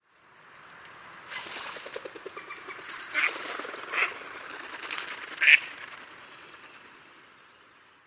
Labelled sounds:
Mallard (Anas platyrhynchos)
- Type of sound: call
- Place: Moirans (Isere), France
- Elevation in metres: 190
- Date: 2002-05-26